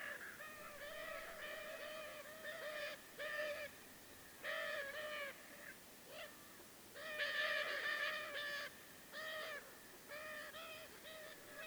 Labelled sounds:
Lear's Macaw (Anodorhynchus leari)
- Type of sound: call